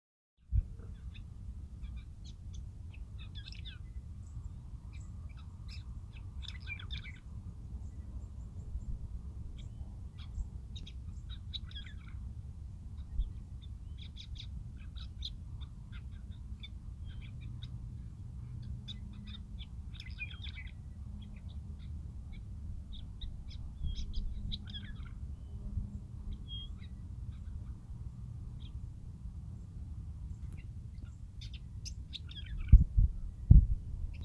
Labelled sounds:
Banded Martin (Neophedina cincta)
- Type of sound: call
- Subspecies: cincta
- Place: Tshwane (near Pretoria), Pretoria, Gauteng, South Africa
- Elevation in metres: 1513
- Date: 2018-01-05 06:55